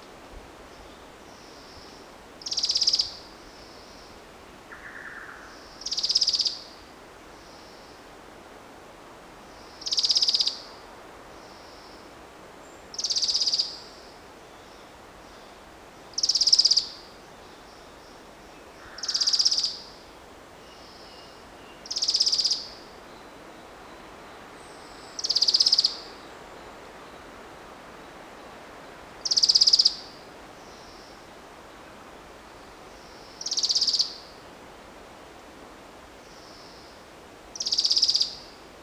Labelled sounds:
Thorn-tailed Rayadito (Aphrastura spinicauda)
- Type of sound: call